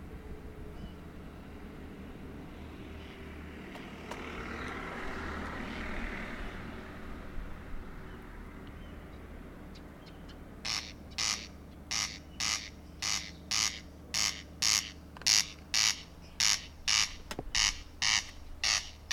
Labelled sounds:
Corn Crake (Crex crex)
- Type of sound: call